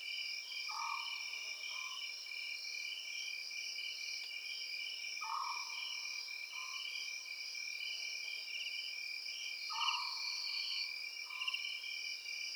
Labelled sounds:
African Scops Owl (Otus senegalensis)
- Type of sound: call